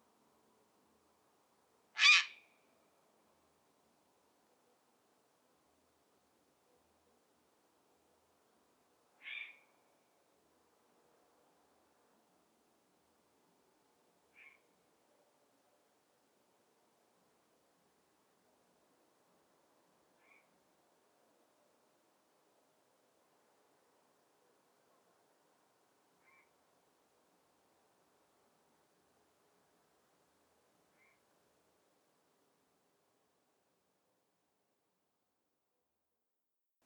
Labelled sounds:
Grey Heron (Ardea cinerea)
- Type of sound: flight call